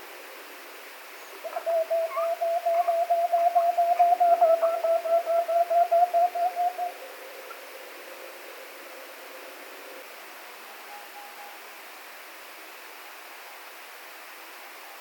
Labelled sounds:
Boreal Owl (Aegolius funereus)